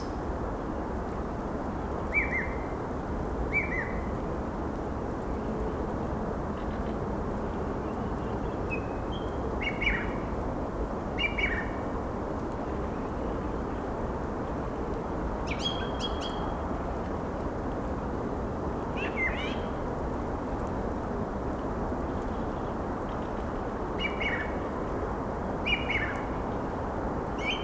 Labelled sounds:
Song Thrush (Turdus philomelos)
- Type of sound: song